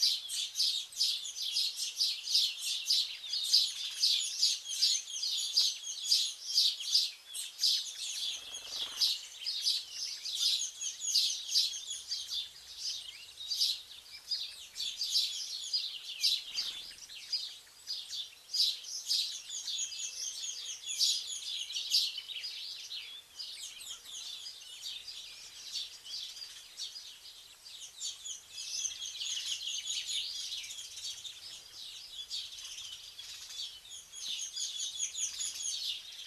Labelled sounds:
House Sparrow (Passer domesticus)